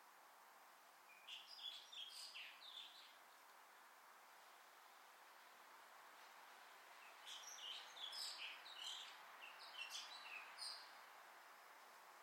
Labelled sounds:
Blue Rock Thrush (Monticola solitarius)
- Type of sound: song
- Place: Marina Alta (near Vergel), Alicante, Comunidad Valenciana, Spain
- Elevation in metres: 0
- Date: 2022-09-29 06:30